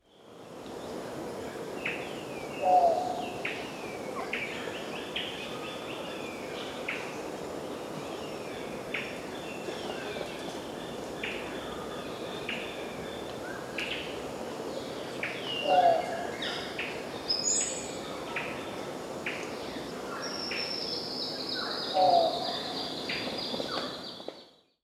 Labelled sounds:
Trumpet Manucode (Phonygammus keraudrenii)
- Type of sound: song
- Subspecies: gouldii
- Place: Old Coen Track, Iron Range National Park, Queensland, Australia
- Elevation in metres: 40
- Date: 2018-08-27 08:30